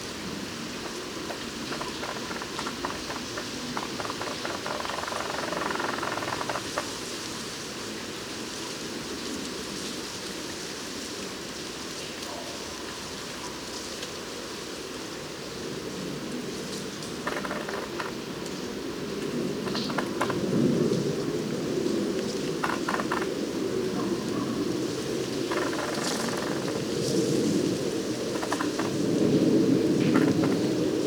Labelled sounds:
White-backed Woodpecker (Dendrocopos leucotos)
- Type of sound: drumming
- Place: Heping District, Taichung City, Taiwan
- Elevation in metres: 900
- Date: 2021-02-01 15:30